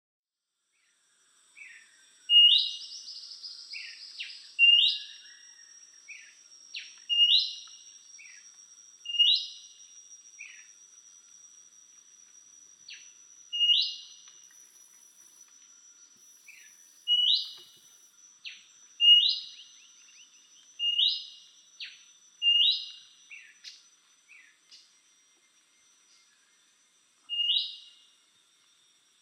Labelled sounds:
Ferruginous Babbler (Pellorneum bicolor)
- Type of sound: song
- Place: Jenut Muda trail. Taman Negara, Pahang, Malaysia
- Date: 2014-05-30 11:00